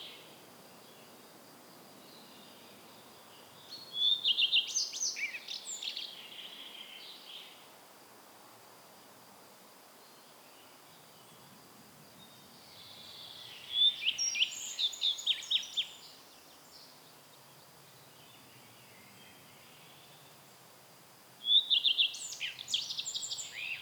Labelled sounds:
Common Redstart (Phoenicurus phoenicurus)
- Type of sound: song